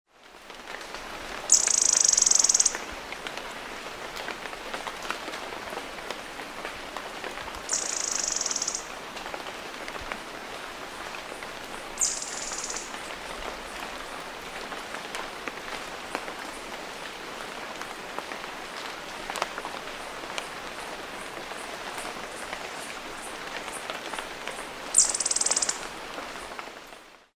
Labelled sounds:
Cinnamon Flycatcher (Pyrrhomyias cinnamomeus)
- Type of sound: song
- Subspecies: pyrrhopterus
- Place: Napo: 'Cabañas San Isidro', 1-2 km SW Cosanga, Ecuador
- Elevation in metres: 2050